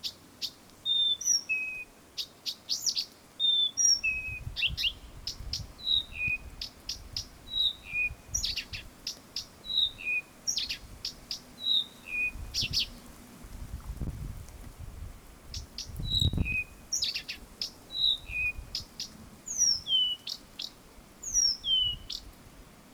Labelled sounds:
Blyth's Reed Warbler (Acrocephalus dumetorum)
- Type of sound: song